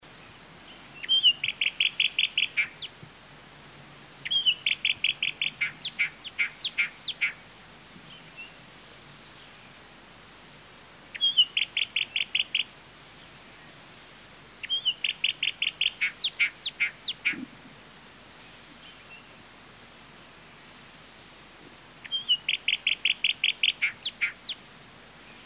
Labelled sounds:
Patagonian Mockingbird (Mimus patagonicus)
- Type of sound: song
- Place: Salta: 2.4 km SSE La Poma, Argentina
- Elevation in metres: 2990
- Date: 2018-01-12 08:21
- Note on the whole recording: Seen poorly, only from below. Also wing flutter of foraging female White-winged Black-Tyrant